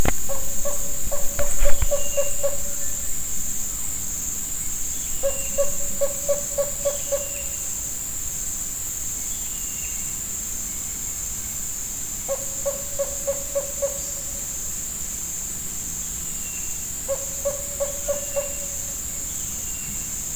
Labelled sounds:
Red-crowned Barbet (Psilopogon rafflesii)
- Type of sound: song
- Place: Klias Forest Reserve, Beaufort, Sabah, Malaysia
- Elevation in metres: 20
- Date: 2019-05-10 08:00